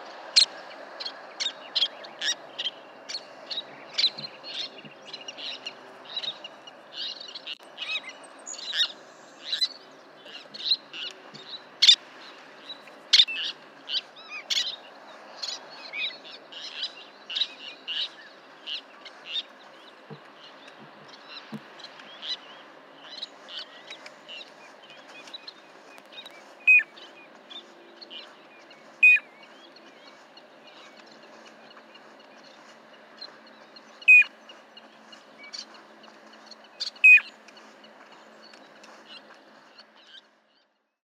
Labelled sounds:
Least Tern (Sternula antillarum)